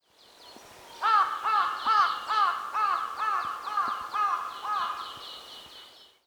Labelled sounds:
Large-billed Crow (Corvus macrorhynchos)
- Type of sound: call
- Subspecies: mandshuricus
- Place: Muraviovka Park, Russian Federation
- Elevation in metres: 120
- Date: 2017-05-09 04:30